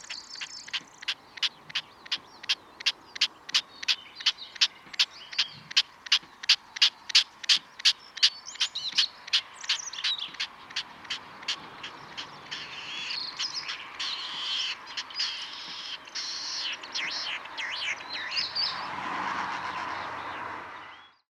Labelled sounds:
Latham's Snipe (Gallinago hardwickii)
- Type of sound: song